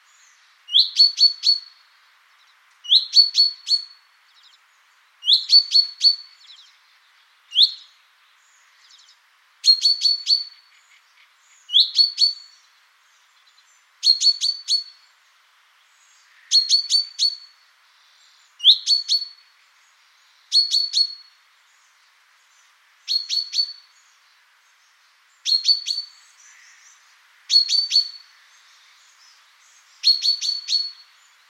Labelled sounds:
Common Chaffinch (Fringilla coelebs)
- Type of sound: alarm call
- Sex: male
- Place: Fjellbygda, Balsfjord, Troms, Norway
- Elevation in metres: 120
- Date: 2015-05-20 06:00